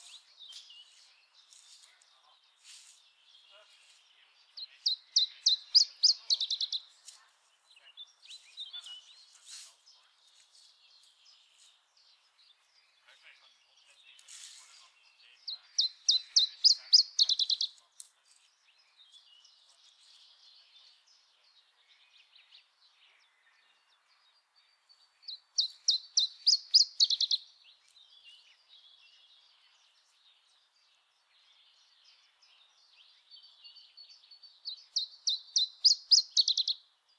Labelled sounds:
Iberian Chiffchaff (Phylloscopus ibericus)
- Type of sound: song